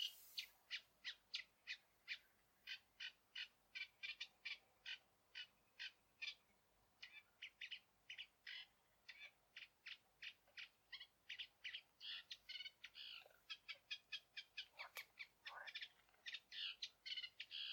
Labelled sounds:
Eurasian Reed Warbler (Acrocephalus scirpaceus)
- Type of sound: song